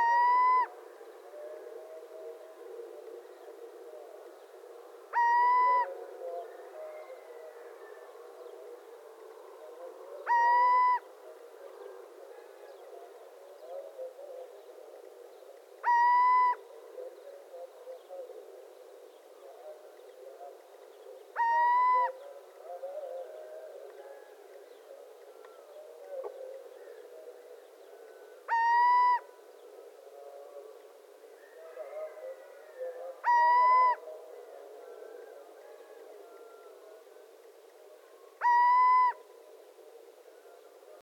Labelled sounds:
Little Owl (Athene noctua)
- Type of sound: song???